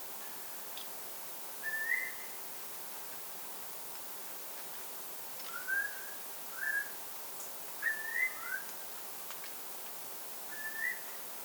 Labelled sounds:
Eurasian Curlew (Numenius arquata)